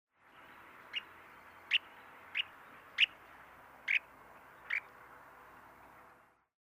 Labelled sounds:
Snowy Plover (Charadrius nivosus)
- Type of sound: flight call
- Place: Poe Road, Salton Sea, Imperial County, California, United States
- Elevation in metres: -70
- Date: 2015-04-28 11:02